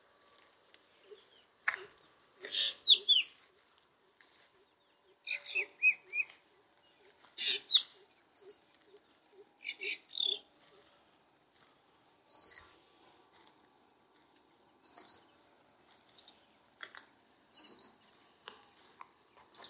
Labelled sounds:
Black Drongo (Dicrurus macrocercus)